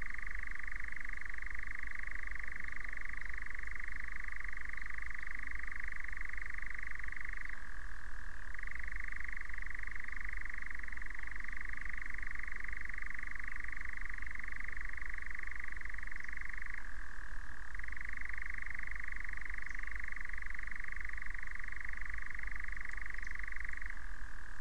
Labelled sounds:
European Nightjar (Caprimulgus europaeus)